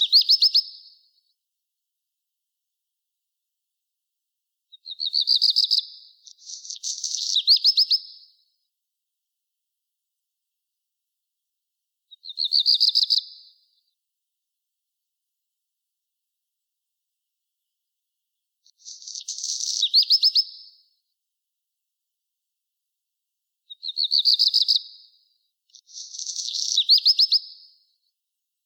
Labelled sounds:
Black Redstart (Phoenicurus ochruros)
- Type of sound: song